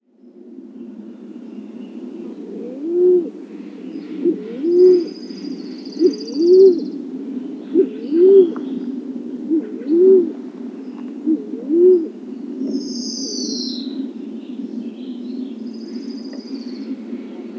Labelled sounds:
Band-tailed Pigeon (Patagioenas fasciata)
- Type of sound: call
- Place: Atascadero, California, Cerro Alto Campground, United States
- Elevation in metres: 320
- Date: 2013-05-04 7:45